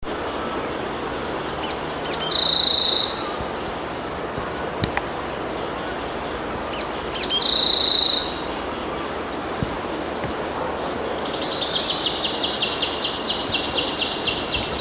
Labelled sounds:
Chestnut-throated Apalis (Apalis porphyrolaema)
- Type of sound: song
- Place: Marmanet Forest, Kenya
- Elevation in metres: 2400
- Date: 2010-05-16